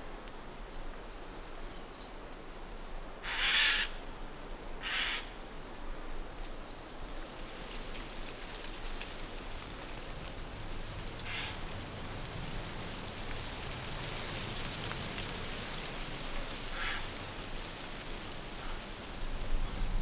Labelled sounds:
Cyrtaspis scutata
- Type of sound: calling song